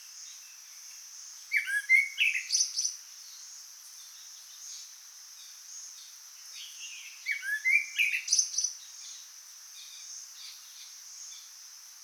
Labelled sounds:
Black-breasted Thrush (Turdus dissimilis)
- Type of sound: song